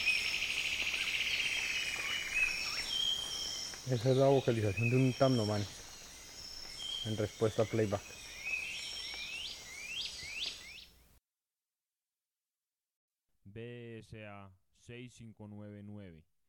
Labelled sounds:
Cinereous Antshrike (Thamnomanes caesius)